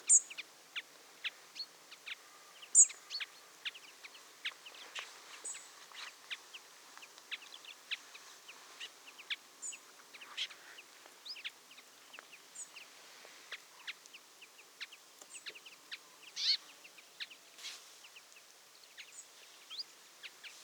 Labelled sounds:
Brambling (Fringilla montifringilla)
- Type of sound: aberrant, flight call, odd sneezing like Trumpeter Finch
- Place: Saint-Quentin-en-Tourmont, Somme, Hauts-de-France, France
- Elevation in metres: 10
- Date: 2020-10-17 07:30